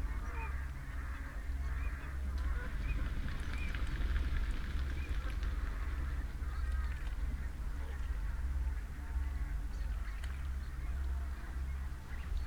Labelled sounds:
Rook (Corvus frugilegus)